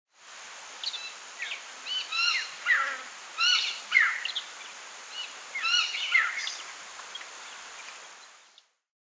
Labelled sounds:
Pacific Baza (Aviceda subcristata)
- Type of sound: call
- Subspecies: gurneyi
- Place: Kunua, lower Aiope R, Autonomous Region of Bougainville, Papua New Guinea
- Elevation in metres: 25
- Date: 2019-10-15 08:30